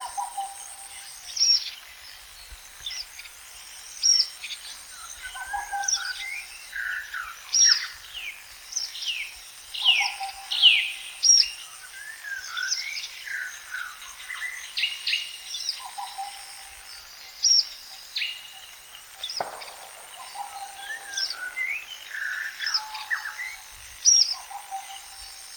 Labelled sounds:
Tawny-bellied Babbler (Dumetia hyperythra)
- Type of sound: call
- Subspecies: phillipsi
- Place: Sigiriya open bushland, Sri Lanka
- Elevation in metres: 200
- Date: 2012-01-04 18:30